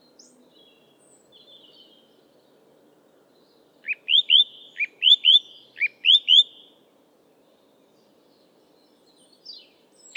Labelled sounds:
Song Thrush (Turdus philomelos)
- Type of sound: song